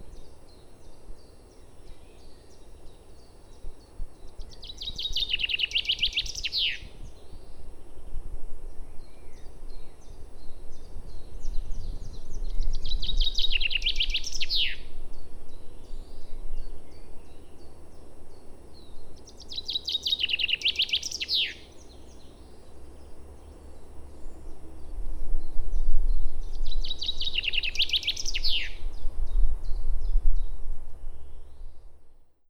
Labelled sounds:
Common Chaffinch (Fringilla coelebs)
- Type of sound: song